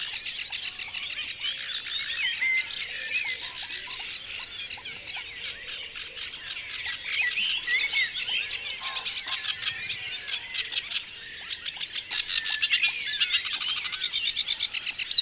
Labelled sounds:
Sedge Warbler (Acrocephalus schoenobaenus)